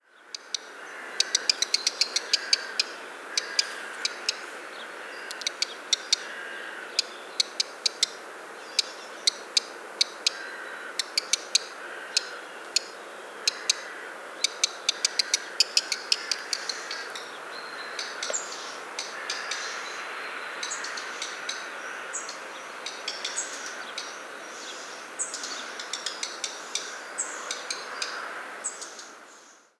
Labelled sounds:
Black Redstart (Phoenicurus ochruros)
- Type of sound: alarm call
- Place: Chez Robinet (near Saint-Martin-de-Jussac), Haute-Vienne, Nouvelle-Aquitaine, France
- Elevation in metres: 200
- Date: 2021-07-20 09:30
- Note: Bird a few meters away, with chicks nearby